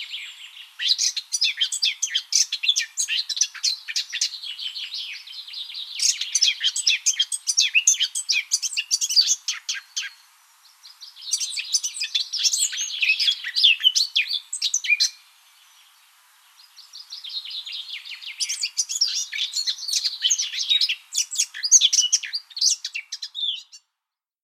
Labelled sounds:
Eurasian Blackcap (Sylvia atricapilla)
- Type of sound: song